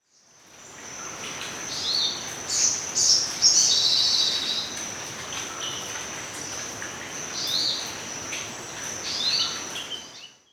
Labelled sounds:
Olive-backed Sunbird (Cinnyris jugularis)
- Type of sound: call, song
- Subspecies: frenatus
- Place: Marrdja Boardwalk, Daintree National Park, Queensland, Australia
- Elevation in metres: 20
- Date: 2017-01-16 07:00